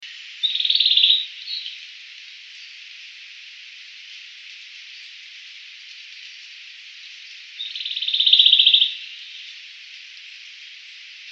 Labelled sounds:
Mountain Mouse-warbler (Origma robusta)
- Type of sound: call
- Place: Baliem Valley, Indonesia
- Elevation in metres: 3400
- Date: 2009-07-24